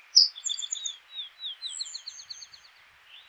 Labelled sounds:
Field Sparrow (Spizella pusilla)
- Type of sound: song
- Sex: male
- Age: adult
- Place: Zionville, Watauga County, North Carolina, United States
- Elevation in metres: 1200
- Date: 2023-04-30 13:00